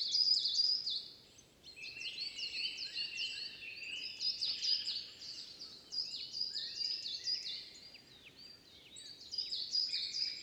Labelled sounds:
Coal Tit (Periparus ater)
- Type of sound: song